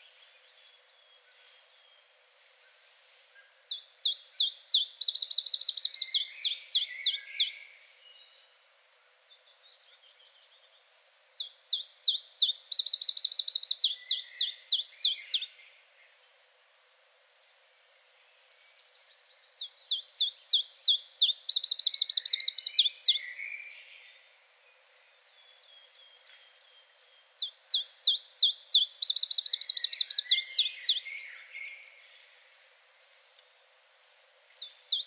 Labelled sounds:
Iberian Chiffchaff (Phylloscopus ibericus)
- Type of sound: song